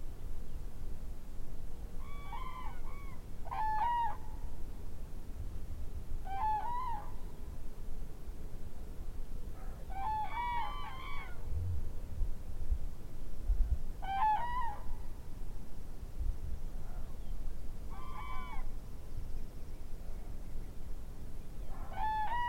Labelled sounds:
Common Crane (Grus grus)
- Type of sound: call